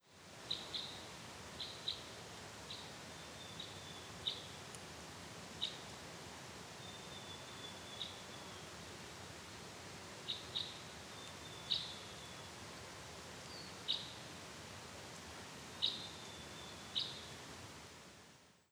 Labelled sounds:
Red Crossbill (Loxia curvirostra)
- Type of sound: flight call
- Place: Kåddis, Umeå, Västerbottens län, Sweden
- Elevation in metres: 60
- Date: 2022-07-20 07:00